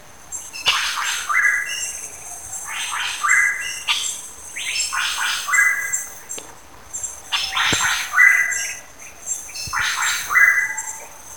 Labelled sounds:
Greater Racket-tailed Drongo (Dicrurus paradiseus)
- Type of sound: call
- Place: Johor (near Mersing), Johor, Malaysia
- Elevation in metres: 0
- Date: 2017-08-20 08:31